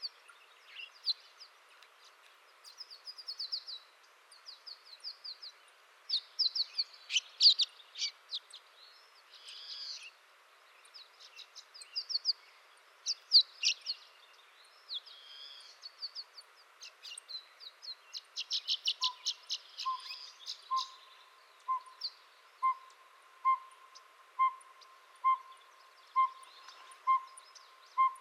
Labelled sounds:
Northern Pygmy Owl (Glaucidium californicum)
- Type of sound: song